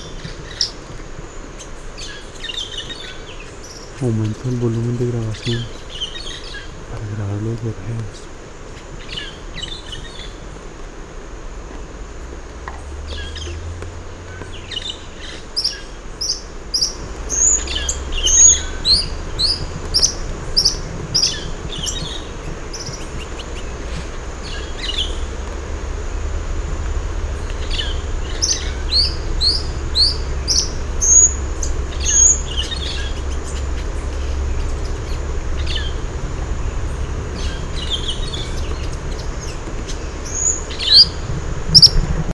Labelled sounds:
Scaly-breasted Hummingbird (Phaeochroa cuvierii)
- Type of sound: song